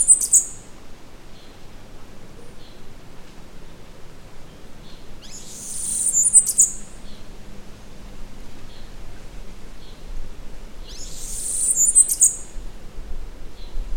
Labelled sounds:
Bananaquit (Coereba flaveola)
- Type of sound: song